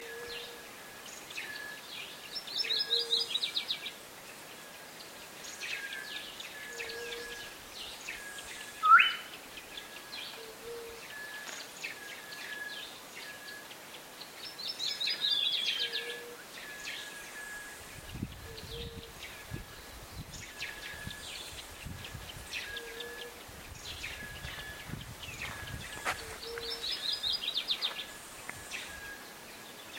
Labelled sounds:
Black-lored Yellowthroat (Geothlypis auricularis)
- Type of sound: song
- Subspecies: auricularis
- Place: Zapotillo (near relleno sanitario), Loja, Ecuador
- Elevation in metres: 300
- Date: 2015-03-25 07:30